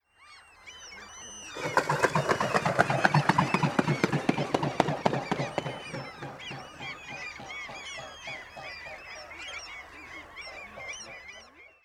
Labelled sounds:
Mute Swan (Cygnus olor)
- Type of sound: wing beats
- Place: Lövöbådan, Västerbottens län, Sweden
- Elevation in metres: 0
- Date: 2020-04-22 05:00